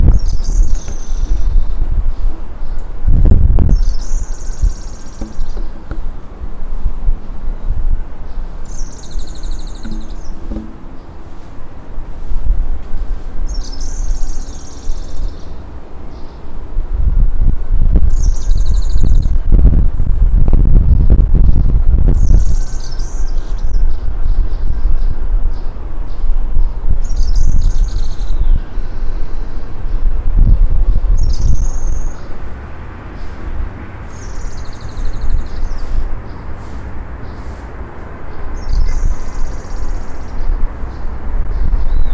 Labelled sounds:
Black Flowerpiercer (Diglossa humeralis)
- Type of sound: song
- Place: Humedal de Cordoba sector II, Suba, Bogotá D.C, Colombia
- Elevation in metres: 2500
- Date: 2017-07-18 09:00
- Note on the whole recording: A pair was spotted on tangled vegetation near the wetland. Recording distance was 5 meters